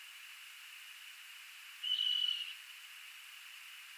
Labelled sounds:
Water Rail (Rallus aquaticus)
- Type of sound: flight call, nocturnal flight call
- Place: North Norfolk District (near Northrepps), Norfolk, England, United Kingdom
- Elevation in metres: 50
- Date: 2017-03-15 23:30
- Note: File filtered. Recorded as part of night recording session in garden